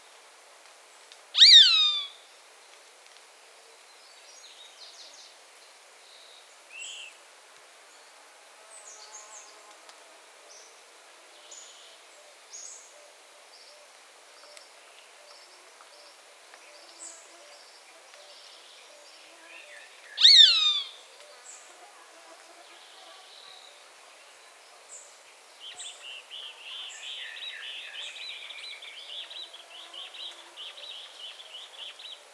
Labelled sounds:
Roadside Hawk (Rupornis magnirostris)
- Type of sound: call
- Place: Mana Dulce, Cundinamarca, Colombia
- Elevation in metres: 380
- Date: 2020-04-04 08:00